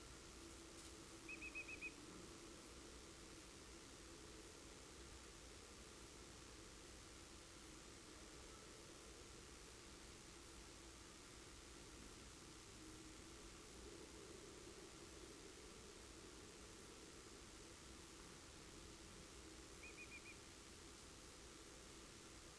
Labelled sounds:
Eurasian Whimbrel (Numenius phaeopus)
- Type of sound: nocturnal flight call